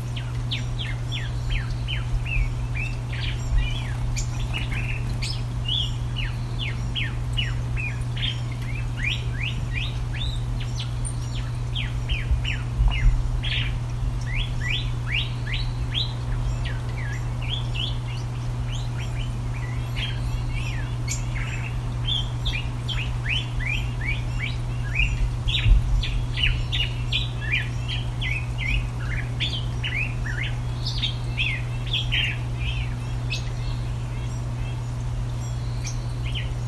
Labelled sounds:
Black-headed Grosbeak (Pheucticus melanocephalus)
- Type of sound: song